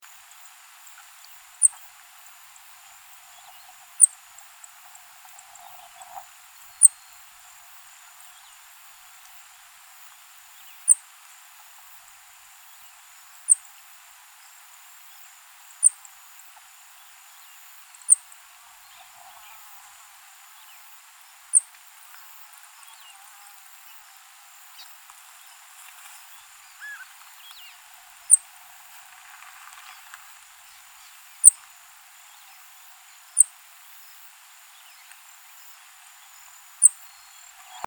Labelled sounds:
Black-masked Finch (Coryphaspiza melanotis)
- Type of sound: call
- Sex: male
- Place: Serra da Canastra, Minas Gerais, Brazil
- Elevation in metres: 1500
- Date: 2015-12-20 09:00